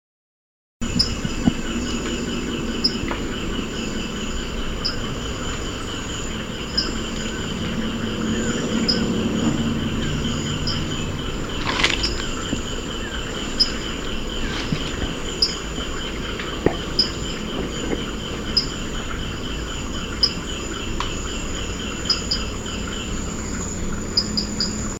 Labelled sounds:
El Oro Tapaculo (Scytalopus robbinsi)
- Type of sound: song
- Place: El Oro: Reserva Buenaventura 9 km WNW Piñas, Ecuador
- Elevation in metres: 900
- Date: 1991-04-14 06:35